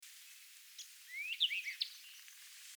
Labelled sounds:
White-eyed Vireo (Vireo griseus)
- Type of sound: song
- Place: Lazy UO Ranch, Las Animas County, Colorado, United States
- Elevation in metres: 1700
- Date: 2014-05-24 08:35
- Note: The White-eyed Vireo is a rare but annual visitor on migration through eastern Colorado. This bird was in a pinyon-juniper woodland, and seemingly just moving through